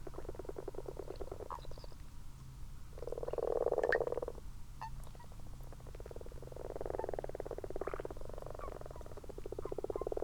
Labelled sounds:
Common Frog (Rana temporaria)
- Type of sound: advertisement call